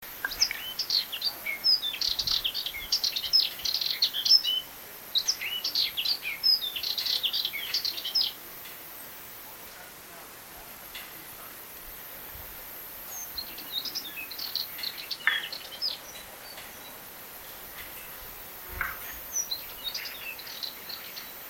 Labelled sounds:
Sardinian Warbler (Curruca melanocephala)
- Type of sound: song
- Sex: male
- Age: adult
- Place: Lefkada (near Nikiana), Ionian Islands, Decentralized Administration of Peloponnese, Western Greece and the Ionian, Greece
- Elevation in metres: 10
- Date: 2022-06-02 09:00
- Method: in the hand